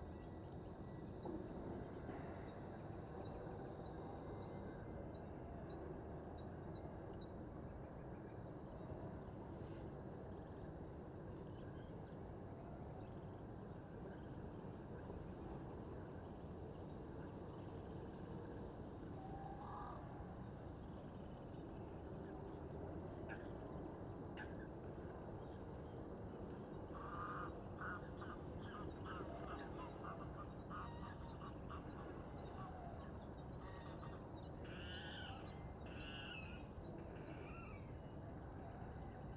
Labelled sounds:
Eurasian Bittern (Botaurus stellaris)
- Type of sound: song